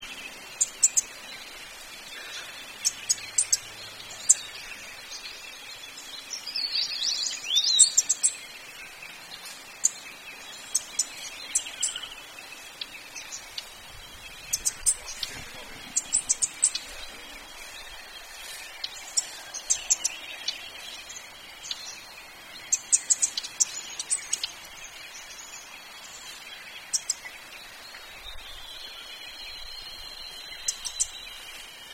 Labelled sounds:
Striated Thornbill (Acanthiza lineata)
- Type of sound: call
- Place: Gulpa Island State Forest, NSW, Australia
- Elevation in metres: 100
- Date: 2015-10-14 11:03